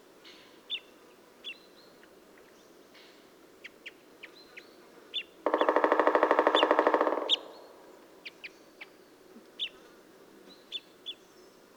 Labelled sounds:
Parrot Crossbill (Loxia pytyopsittacus)
- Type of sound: call